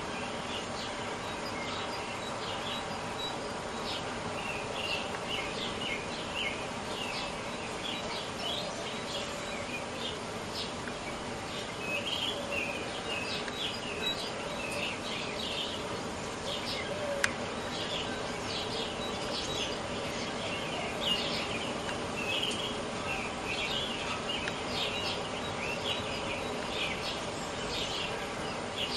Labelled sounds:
Song Thrush (Turdus philomelos)
- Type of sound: song